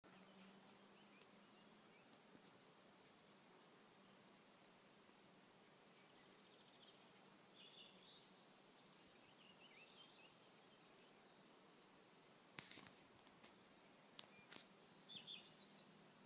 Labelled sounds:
Cirl Bunting (Emberiza cirlus)
- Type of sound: call, flight call, song
- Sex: male
- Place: Spoleto, Provincia di Perugia, Umbria, Italy
- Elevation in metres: 600
- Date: 2016-06-22 18:00
- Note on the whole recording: Two individuals calling and singing in an olive grove